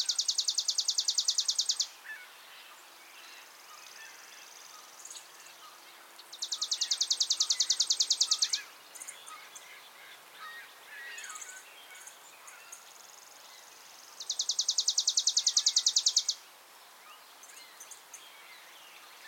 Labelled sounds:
Chipping Sparrow (Spizella passerina)
- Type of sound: song